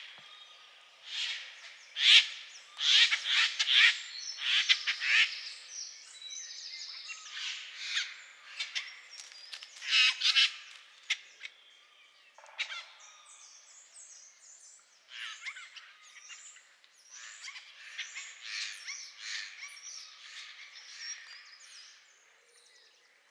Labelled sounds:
Eurasian Jay (Garrulus glandarius)
- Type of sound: interaction calls, nuptial period
- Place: Chassey, Côte-d'Or, Bourgogne-Franche-Comté, France
- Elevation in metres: 340
- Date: 2023-04-04 08:30